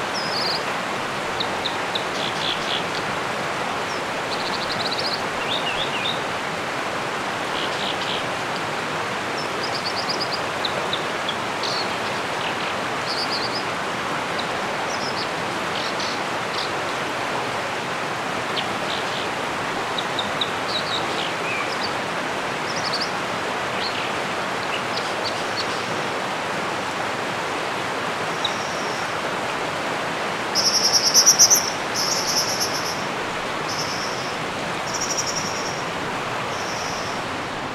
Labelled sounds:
American Dipper (Cinclus mexicanus)